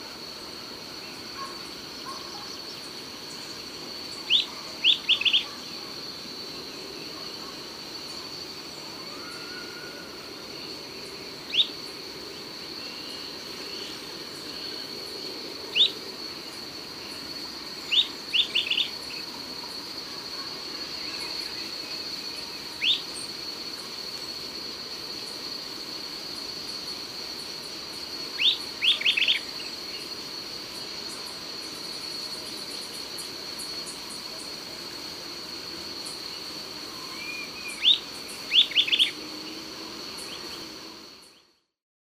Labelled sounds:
Sooty-headed Tyrannulet (Phyllomyias griseiceps)
- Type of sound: song